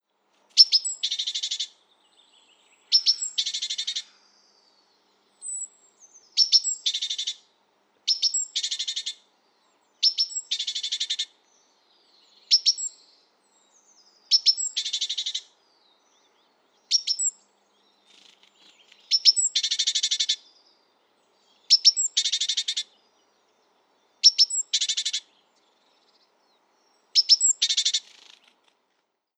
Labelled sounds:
Great Tit (Parus major)
- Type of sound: call
- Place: Baggböle, Umeå, Västerbottens län, Sweden
- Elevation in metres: 10
- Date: 2022-03-27 08:00